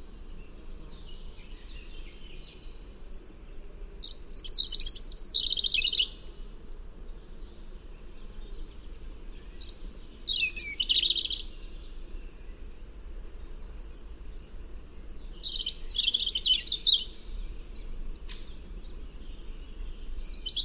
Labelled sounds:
European Robin (Erithacus rubecula)
- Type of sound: song